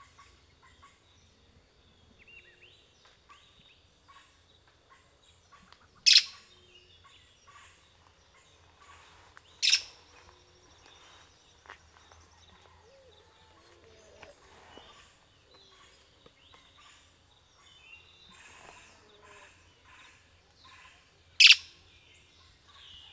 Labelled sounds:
Streak-capped Treehunter (Thripadectes virgaticeps)
- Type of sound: call